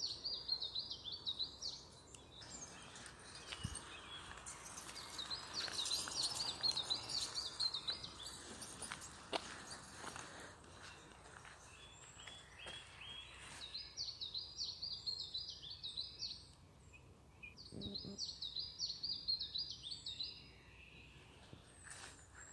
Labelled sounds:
Common Chiffchaff (Phylloscopus collybita)
- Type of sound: song